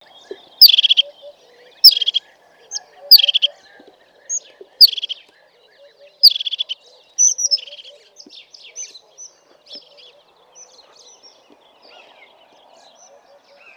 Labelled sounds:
European Crested Tit (Lophophanes cristatus)
- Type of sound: song
- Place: El Condado (near Navahermosa), Huelva, Andalucía, Spain
- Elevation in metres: 220
- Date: 2023-04-09 08:28
- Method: in the hand